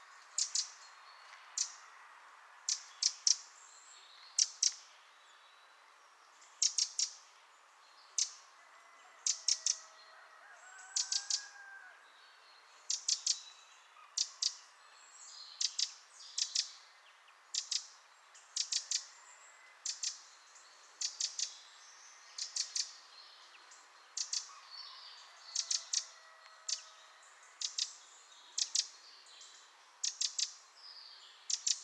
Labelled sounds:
Eurasian Wren (Troglodytes troglodytes)
- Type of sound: alarm call
- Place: Galez, Hautes-Pyrénées, Occitanie, France
- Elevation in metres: 460
- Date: 2021-11-21 10:14